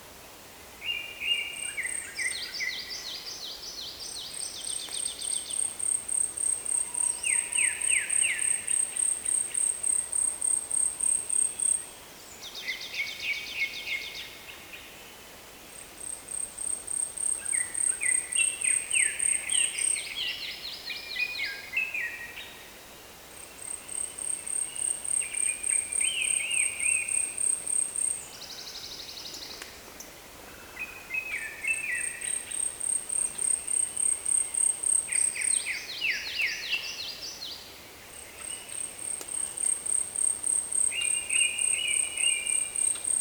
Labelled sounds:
Asian Stubtail (Urosphena squameiceps)
- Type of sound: song